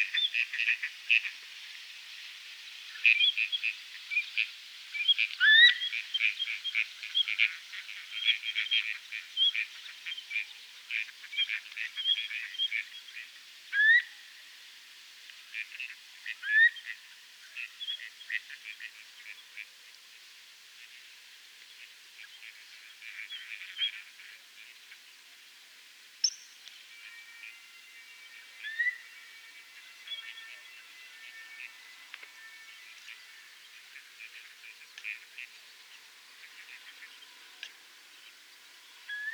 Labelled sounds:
Gadwall (Mareca strepera)